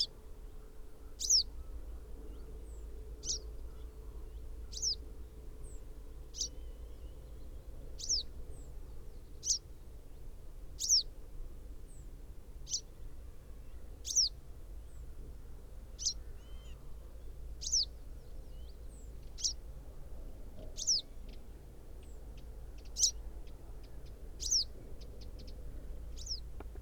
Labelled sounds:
Western Yellow Wagtail (Motacilla flava)